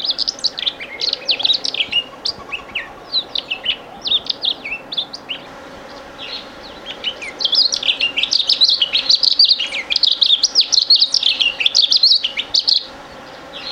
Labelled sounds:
Orange River White-eye (Zosterops pallidus)
- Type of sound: song